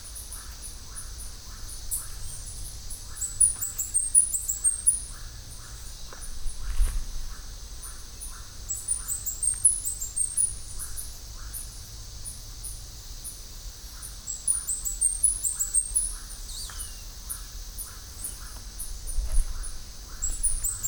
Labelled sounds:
Orange-billed Sparrow (Arremon aurantiirostris)